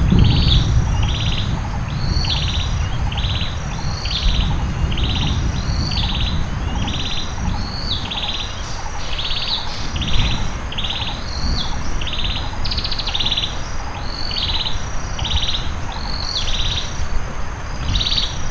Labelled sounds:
Dark-necked Tailorbird (Orthotomus atrogularis)
- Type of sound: song